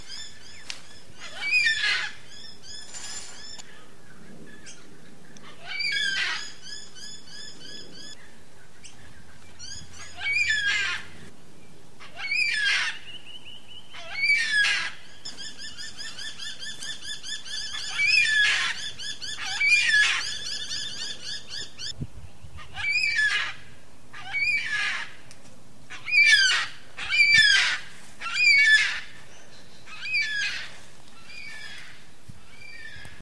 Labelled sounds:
Yellow-tailed Black Cockatoo (Zanda funerea)
- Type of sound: alarm call
- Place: Burpengary Qld, Australia
- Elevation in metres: 11
- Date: 2011-09-12
- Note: YTBC in backyard gum tree being tormented by many Noisy Miners